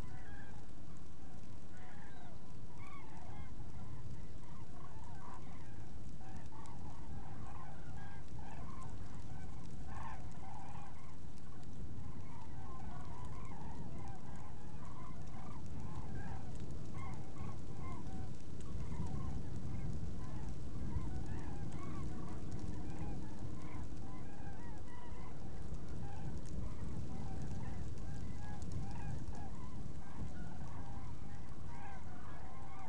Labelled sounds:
Common Crane (Grus grus)
- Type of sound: call